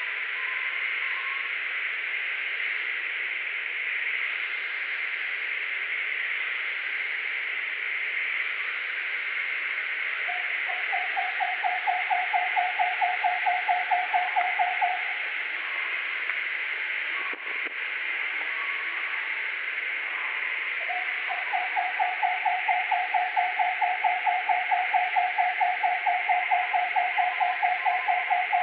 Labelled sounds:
Mountain Barbet (Psilopogon monticola)
- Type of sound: song